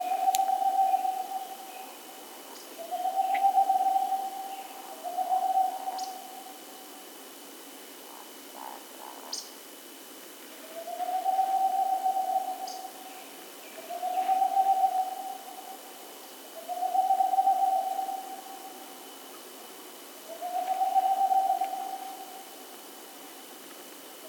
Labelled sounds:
Boreal Owl (Aegolius funereus)
- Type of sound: song
- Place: Måsalycke Mosse, Stenvägen, S:t Olof, Simrishamns kommun, Sweden
- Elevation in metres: 120
- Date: 2023-04-03 20:21
- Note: Excellent evening, clear sky, no wind, +1C, full moon. The owl was singing quite intensivly in periods from about 20.00 to 20.40 when we left. During recording a Woodcock passed over us, singing, (after 8-9 seconds in the sound file), 0:08 . Habitat: Peat-moss surrounded by mixed forests, - spruce, birch, beech and many other trees. Perfect area for owls